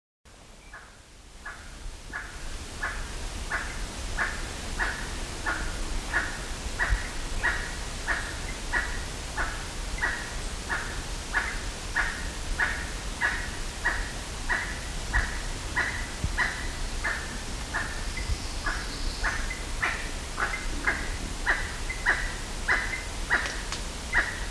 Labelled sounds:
White-throated Toucanet (Aulacorhynchus albivitta)
- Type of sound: song
- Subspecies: albivitta
- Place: Colombia Hacienda Las Cruces, area La Ceja-Toche, Mpio Ibague, Tolima, Colombia
- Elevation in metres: 2500
- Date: 1998-06-18 08:06